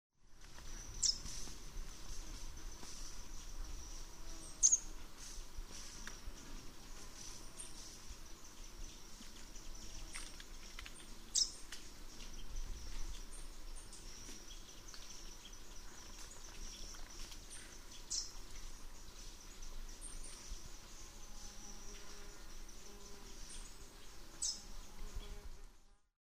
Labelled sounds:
Pink-headed Warbler (Cardellina versicolor)
- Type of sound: call
- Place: Vega del Volcan, San Marcos, Guatemala
- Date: 2024-02-14 16:00